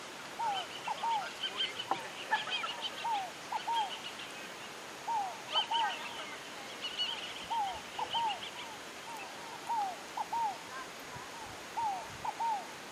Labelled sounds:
Scaled Dove (Columbina squammata)
- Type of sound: song
- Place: Monte Alegre Rio Paranã-Comunidade Sucuri-Bocão, Brazil
- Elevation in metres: 340
- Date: 2023-03-24 9:11